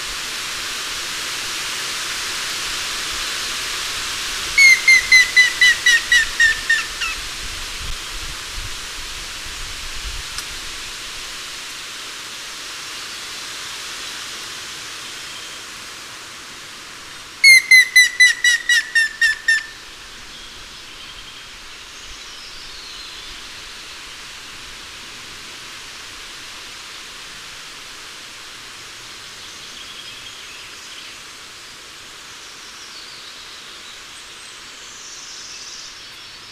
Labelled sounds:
Grey-headed Woodpecker (Picus canus)
- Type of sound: song